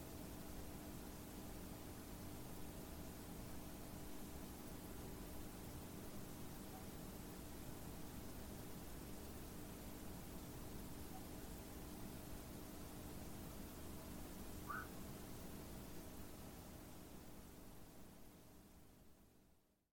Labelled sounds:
Black-crowned Night Heron (Nycticorax nycticorax)
- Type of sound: nocturnal flight call